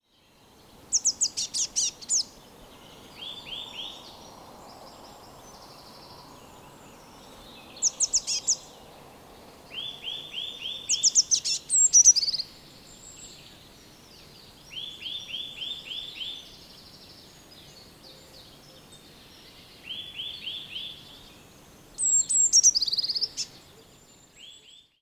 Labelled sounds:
Eurasian Blue Tit (Cyanistes caeruleus)
- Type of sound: alarm call, call, song
- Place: Vaour, Tarn, Occitanie, France
- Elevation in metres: 440
- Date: 2017-03-11 12:40